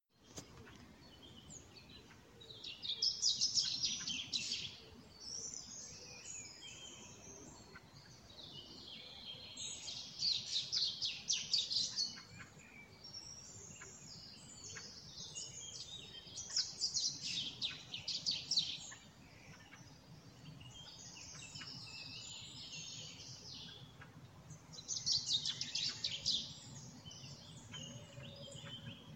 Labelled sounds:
Common Chaffinch (Fringilla coelebs)
- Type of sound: song
- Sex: male
- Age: juvenile
- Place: Ludwigsburg (near Schwieberdingen), Stuttgart, Baden-Württemberg, Germany
- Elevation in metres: 260
- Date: 2021-07-10 05:30
- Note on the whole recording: A juvenile male producing this song